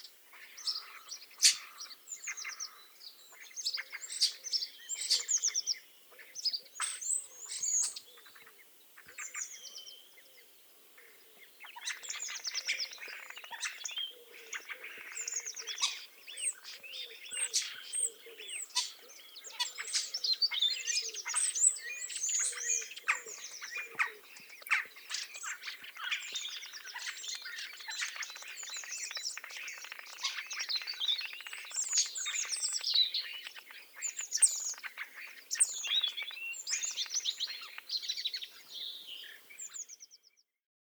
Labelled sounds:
Common Starling (Sturnus vulgaris)
- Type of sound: song